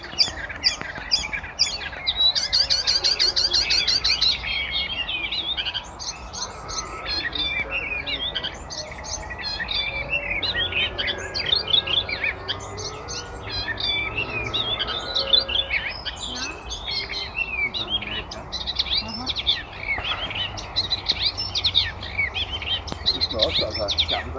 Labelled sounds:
Icterine Warbler (Hippolais icterina)
- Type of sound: song
- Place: Arrondissement Antwerpen (near Antwerp), Antwerp, Flanders, Belgium
- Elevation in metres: 10
- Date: 2021-05-14